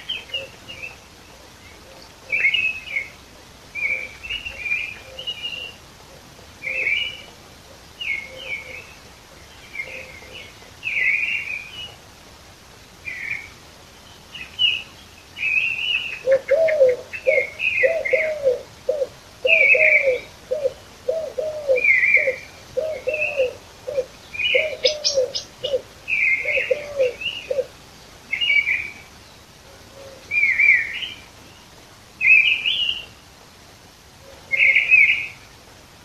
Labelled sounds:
Eurasian Collared Dove (Streptopelia decaocto)